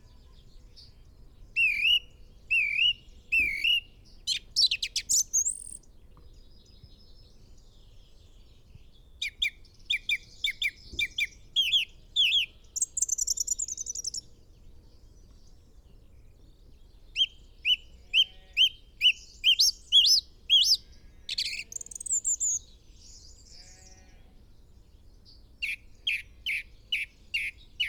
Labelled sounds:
Song Thrush (Turdus philomelos)
- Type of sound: song